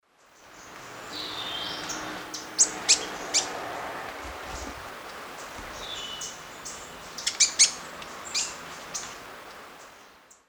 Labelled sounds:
Metallic-green Tanager (Tangara labradorides)
- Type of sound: call
- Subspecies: chaupensis
- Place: Zamora-Chinchipe: lower Loja-Zamora road, Ecuador
- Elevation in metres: 1700